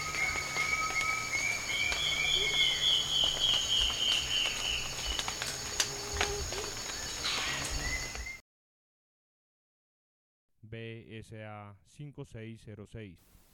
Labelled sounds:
Black-faced Antbird (Myrmoborus myotherinus)